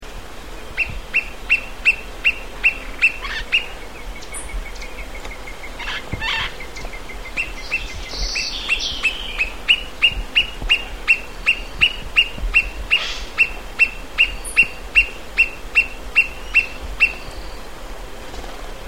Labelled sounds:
Smoke-colored Pewee (Contopus fumigatus)
- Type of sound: call
- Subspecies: fumigatus
- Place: Huara, La Paz, Bolivia
- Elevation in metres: 1250
- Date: 1995-09-29 6:40
- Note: At 2200m. In a steep, shallow side canyon with humid forest